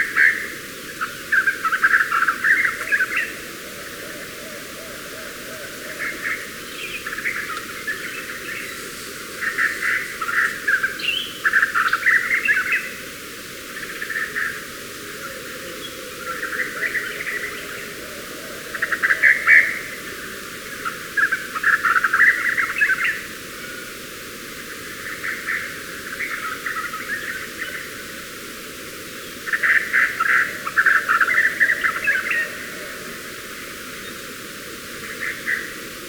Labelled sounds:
Little Greenbul (Eurillas virens)